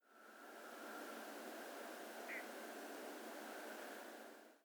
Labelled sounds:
Little Bittern (Ixobrychus minutus)
- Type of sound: flight call, nocturnal flight call
- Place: Tychy Hetmańska (near Tychy), Tychy, śląskie, Poland
- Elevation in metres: 260
- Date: 2020-06-11 22:29